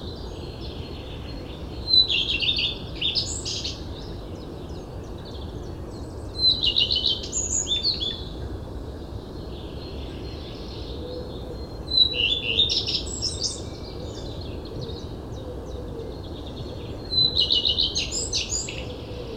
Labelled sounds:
Common Redstart (Phoenicurus phoenicurus)
- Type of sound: song